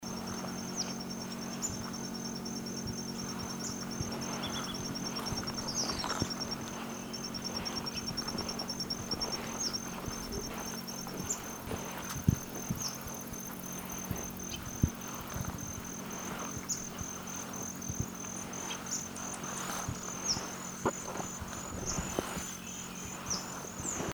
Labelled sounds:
Orange-crowned Euphonia (Euphonia saturata)
- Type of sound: call, song
- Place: Campo Verde, Tumbes, Peru
- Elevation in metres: 750
- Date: 2009-06-20 10:30
- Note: Natural vocalizations from a male bird in a large dead tree, peering underneath branches. I was walking towards it to get a better recording, but it went silent then departed